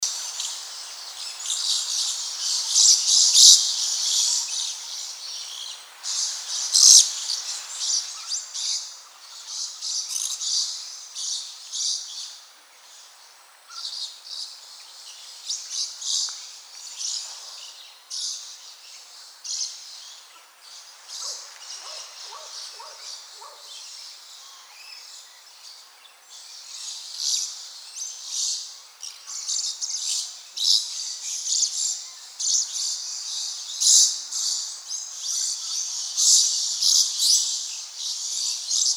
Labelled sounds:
Cardinal Lory (Pseudeos cardinalis)
- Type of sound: flight call
- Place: near Hambere, Kolombangara, New Georgia Group, Western Province, Solomon Islands
- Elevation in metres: 5
- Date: 2015-09-04 18:19